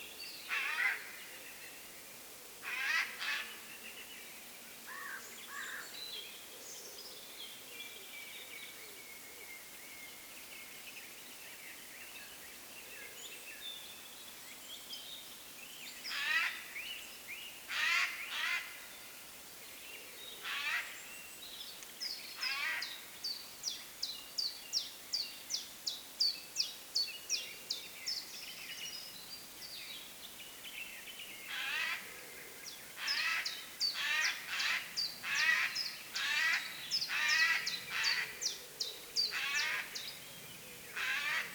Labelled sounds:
Eurasian Jay (Garrulus glandarius)
- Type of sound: call
- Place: Grande-Rivière Château, Jura, Bourgogne-Franche-Comté, France
- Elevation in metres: 1100
- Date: 2021-03-31 06:30